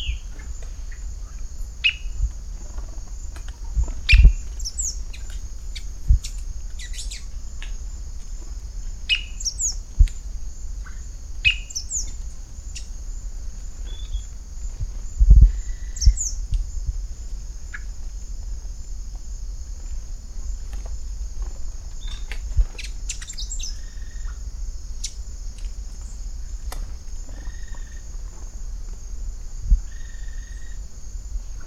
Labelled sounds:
Chestnut-vented Conebill (Conirostrum speciosum)